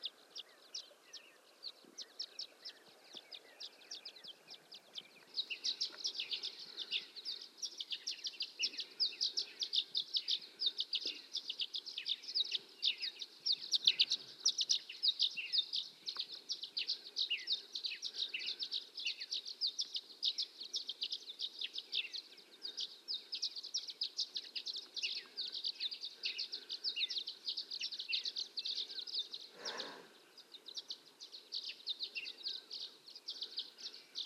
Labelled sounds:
Violet-green Swallow (Tachycineta thalassina)
- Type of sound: dawn song